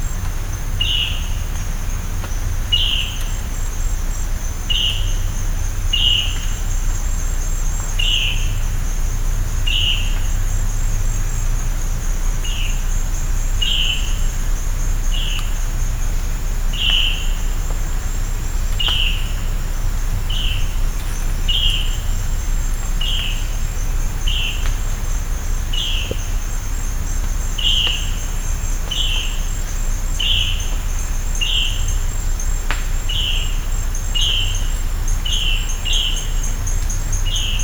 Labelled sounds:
White-breasted Wood Wren (Henicorhina leucosticta)
- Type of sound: song